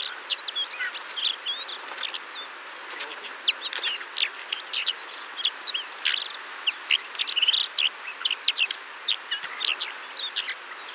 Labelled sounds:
Alpine Accentor (Prunella collaris)